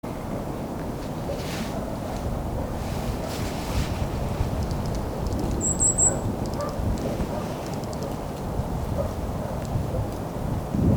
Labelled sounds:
Goldcrest (Regulus regulus)
- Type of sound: call
- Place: Cheboksarskiy rayon, Chuvashia, Russian Federation
- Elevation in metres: 120
- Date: 2017-03-16 09:30